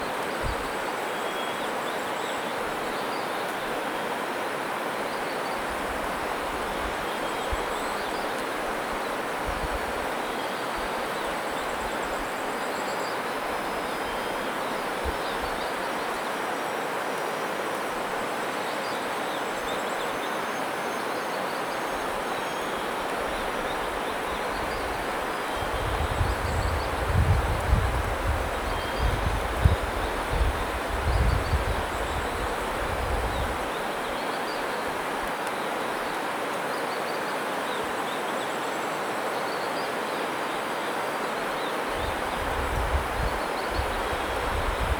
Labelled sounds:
White's Thrush (Zoothera aurea)
- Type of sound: song
- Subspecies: dauma
- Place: Alishan Township, Chiayi County, Taiwan Province, Taiwan
- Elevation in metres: 3400
- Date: 2018-06-22 04:53
- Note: Same individual as XC421977, earlier recording